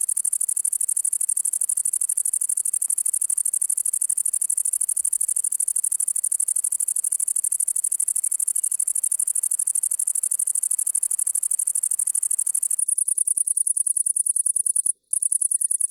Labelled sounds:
Great Green Bush-cricket (Tettigonia viridissima)
- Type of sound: calling song